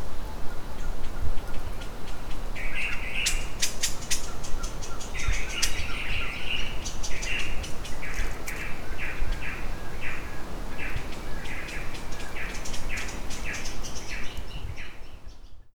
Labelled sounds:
Red-crowned Ant Tanager (Habia rubica)